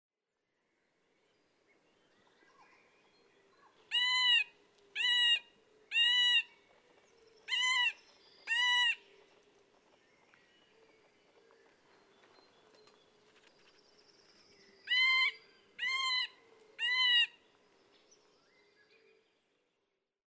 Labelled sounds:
Middle Spotted Woodpecker (Dendrocoptes medius)
- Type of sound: call
- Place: Pietkowo, Podlaskie Voivodeship, Poland
- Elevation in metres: 130
- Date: 2016-04-29 18:00
- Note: habitat: alley with oak trees